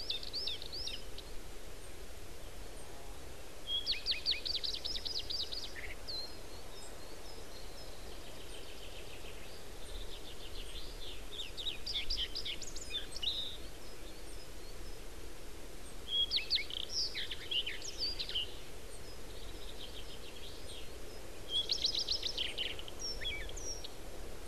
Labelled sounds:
Common Redstart (Phoenicurus phoenicurus)
- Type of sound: song